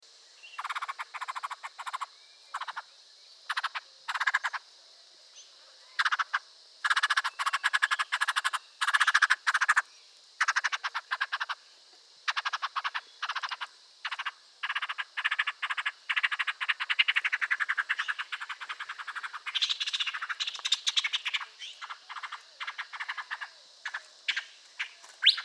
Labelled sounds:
Curve-billed Thrasher (Toxostoma curvirostre)
- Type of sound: call
- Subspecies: celsum
- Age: adult
- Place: Portal, Arizona, United States
- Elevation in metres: 1400
- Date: 2022-06-09 08:09
- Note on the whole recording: churring bird at first looked "nervous" as another approached, and chased it off, both going to a small walnut tree where they continued to interact physically and vocally, then movnig farther away